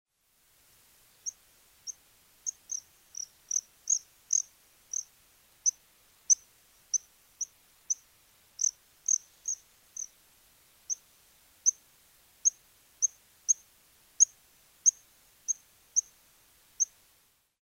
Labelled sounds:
Cinnamon-bellied Ground Tyrant (Muscisaxicola capistratus)
- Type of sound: call
- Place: Escorial del volcan Lanín (desde el lago Huachulafquen), Parque Nacional Lanin, Neuquen, Argentina
- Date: 2002-01-20